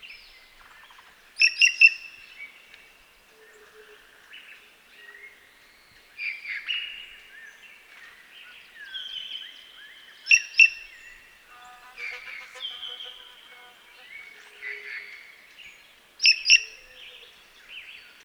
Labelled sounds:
Green Jay (Cyanocorax luxuosus)
- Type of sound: call